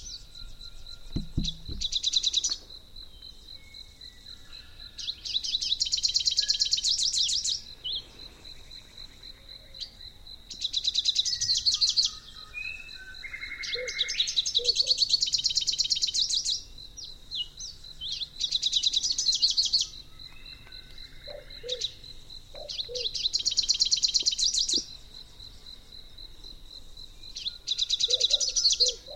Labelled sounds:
Rufous-capped Warbler (Basileuterus rufifrons)
- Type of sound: song